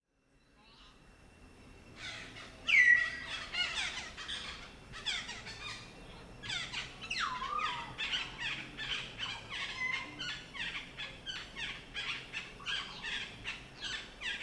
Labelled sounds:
Red-breasted Parakeet (Psittacula alexandri)
- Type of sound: call, flight call
- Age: adult
- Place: Ta Phrom, Siem Reap, Cambodia
- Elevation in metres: 40
- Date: 2019-12-14 17:00
- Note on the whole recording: Several pairs calling from tall, bare trees and, from 1:12 flying around area. Also Common Hill Myna